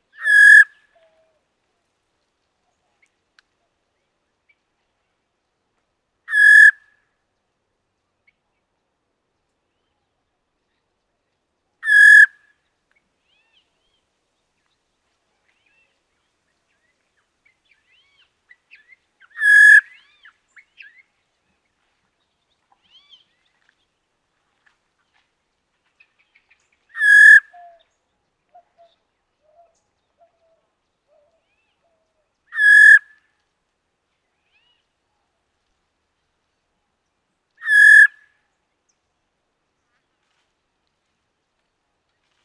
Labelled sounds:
Lesser Ground Cuckoo (Morococcyx erythropygus)
- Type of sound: call